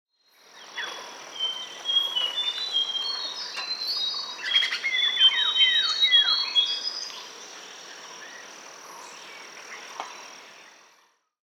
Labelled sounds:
Lesser Shortwing (Brachypteryx leucophris)
- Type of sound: song
- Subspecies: wrayi
- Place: Fraser's Hill, Pahang, Malaysia
- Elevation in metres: 1200
- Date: 2019-09-15 10:00